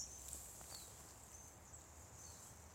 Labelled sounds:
Eurasian Siskin (Spinus spinus)
- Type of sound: flight call
- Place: Gmina Kęty (near Kęty), Oświęcim County, Lesser Poland Voivodeship, Poland
- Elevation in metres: 280
- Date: 2022-10-21 14:01